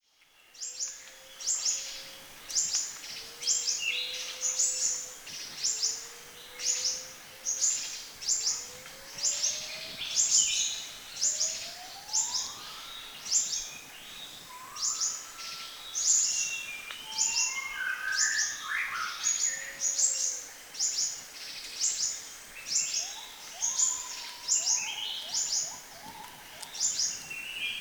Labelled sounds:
Crimson Sunbird (Aethopyga siparaja)
- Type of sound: song
- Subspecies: siparaja
- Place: Tham Jia Substation, Khlong Saeng Wildlife Sanctuary, Suratthani Province, Thailand
- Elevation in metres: 140
- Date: 2016-02-20 10:15